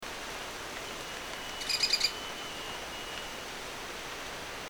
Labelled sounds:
Grey-capped Pygmy Woodpecker (Yungipicus canicapillus)
- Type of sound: call
- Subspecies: delacouri
- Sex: male
- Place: Andong Bor Community Forest, Oddar Meanchey Province, Cambodia
- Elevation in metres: 65
- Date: 2010-11-07 07:00